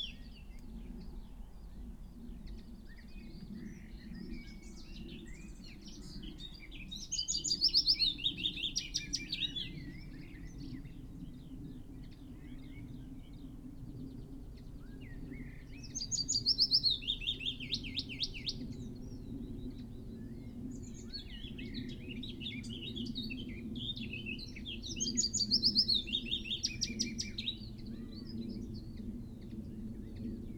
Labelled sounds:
Willow Warbler (Phylloscopus trochilus)
- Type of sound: song